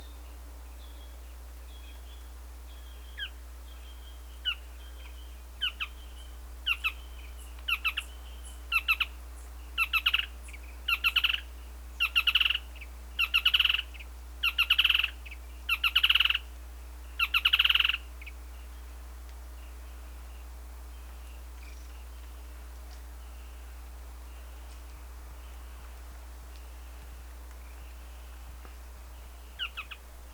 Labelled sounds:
Tschudi's Tapaculo (Scytalopus acutirostris)
- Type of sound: song
- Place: Carpish Tunnel track, Huanuco, Peru
- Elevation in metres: 2700
- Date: 2018-03-15 09:00